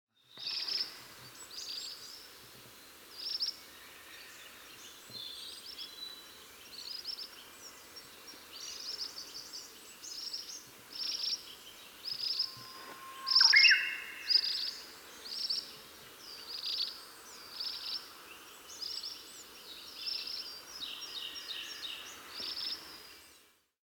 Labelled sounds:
Ashy Minivet (Pericrocotus divaricatus)